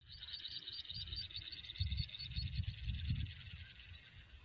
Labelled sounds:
Three-banded Plover (Charadrius tricollaris)
- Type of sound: call
- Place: Danish Forest, Arusha, Tanzania
- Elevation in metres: 1200
- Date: 2022-02-09